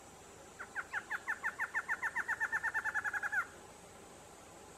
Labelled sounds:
Barred Antshrike (Thamnophilus doliatus)
- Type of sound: song
- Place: Serrania de la Macarena, Caño Cristales, Colombia
- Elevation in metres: 220
- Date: 2016-02-19 10:30